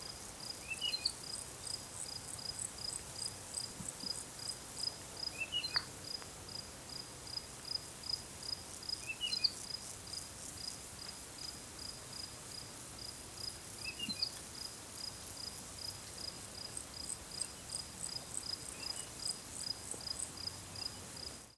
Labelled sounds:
Woodlark (Lullula arborea)
- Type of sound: call
- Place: Arrondissement d'Ussel (near Saint-Merd-de-Lapleau), Corrèze, Nouvelle-Aquitaine, France
- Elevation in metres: 600
- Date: 2021-07-27 19:00